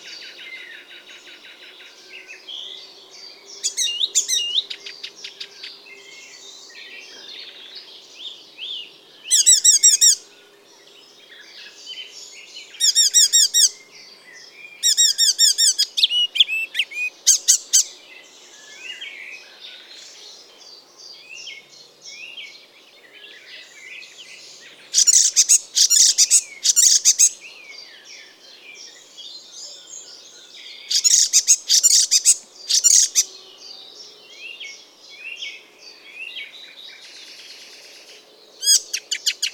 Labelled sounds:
Icterine Warbler (Hippolais icterina)
- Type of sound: song